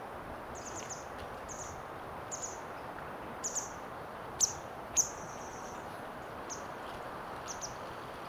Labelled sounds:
Grey Wagtail (Motacilla cinerea)
- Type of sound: flight call
- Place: Peyraud, Ardèche, Auvergne-Rhône-Alpes, France
- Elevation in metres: 130
- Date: 2018-11-09 09:00